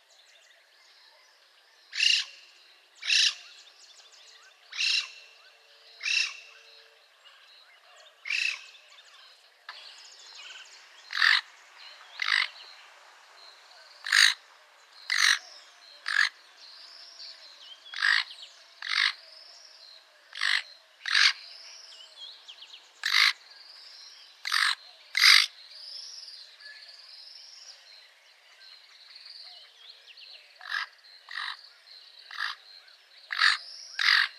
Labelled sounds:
Black-throated Magpie-Jay (Calocitta colliei)
- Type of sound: call